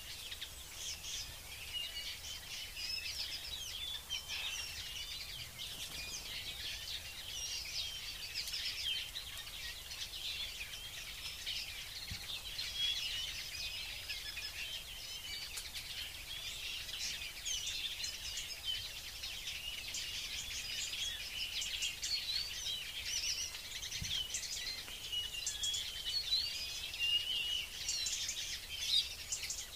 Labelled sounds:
Common Linnet (Linaria cannabina)